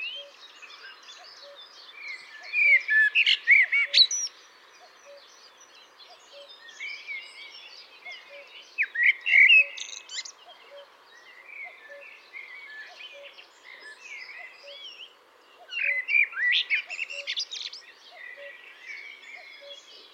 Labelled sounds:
Common Blackbird (Turdus merula)
- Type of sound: song